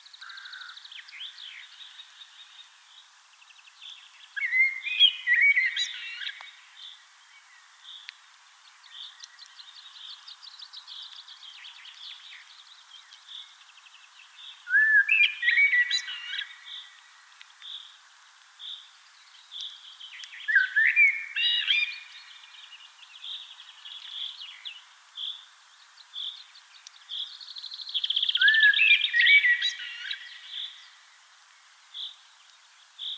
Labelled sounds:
Common Blackbird (Turdus merula)
- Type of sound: song